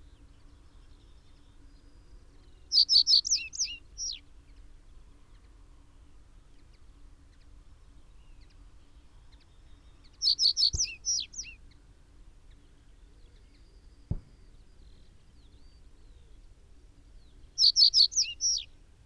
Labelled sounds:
Common Reed Bunting (Emberiza schoeniclus)
- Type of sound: song